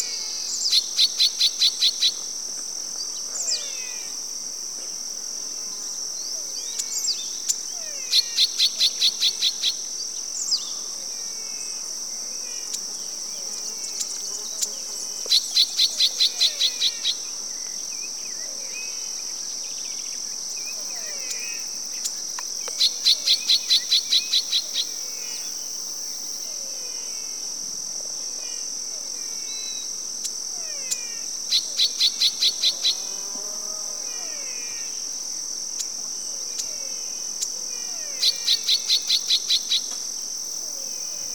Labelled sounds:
Lesser Grass Finch (Emberizoides ypiranganus)
- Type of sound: call